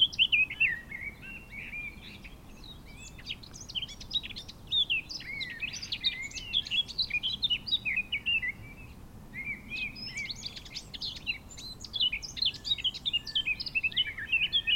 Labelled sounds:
Eurasian Blackcap (Sylvia atricapilla)
- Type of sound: song